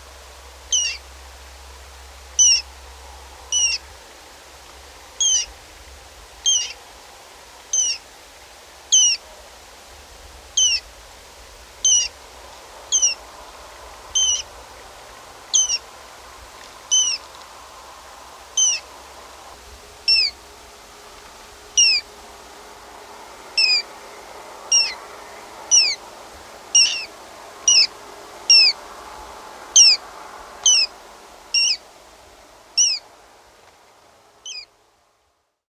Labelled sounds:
Ochre-browed Thistletail (Asthenes coryi)
- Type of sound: song